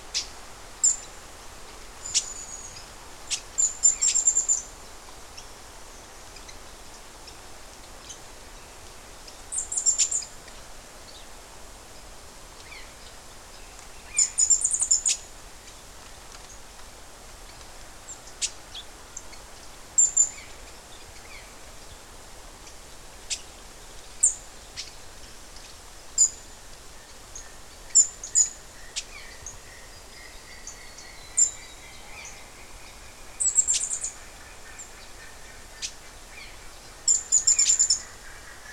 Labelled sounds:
Striolated Tit-Spinetail (Leptasthenura striolata)